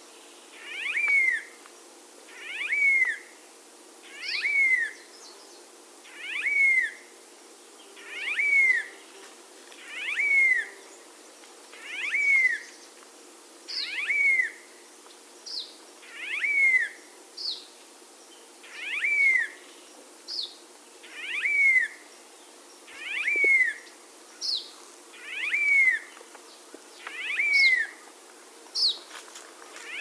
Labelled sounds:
Chestnut-sided Shrike-Vireo (Vireolanius melitophrys)
- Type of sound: song